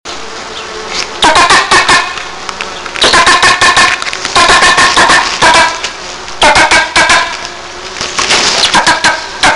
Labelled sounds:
Spanish Imperial Eagle (Aquila adalberti)
- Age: adult
- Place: Montes de Toledo (near Los Yébenes), Toledo, Castilla-La Mancha, Spain
- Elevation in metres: 100
- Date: 2020-08-31 12:00